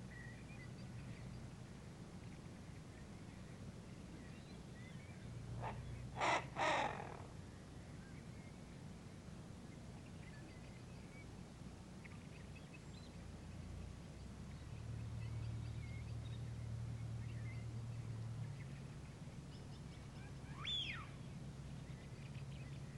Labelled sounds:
Eurasian Wigeon (Mareca penelope)
- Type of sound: nocturnal flight call